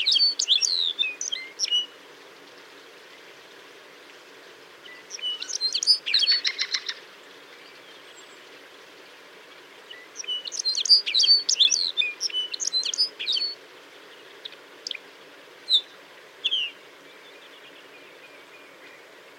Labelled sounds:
Lapland Longspur (Calcarius lapponicus)